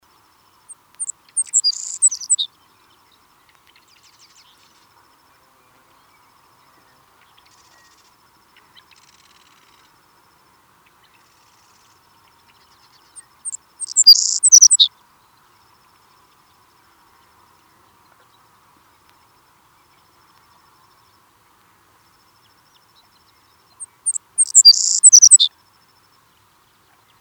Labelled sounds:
Savannah Sparrow (Passerculus sandwichensis)
- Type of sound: song
- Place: Dyson Lane, Sierra Valley, California, United States
- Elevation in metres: 1500
- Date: 2000-06-11 09:49
- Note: in patch of sage on edge of marsh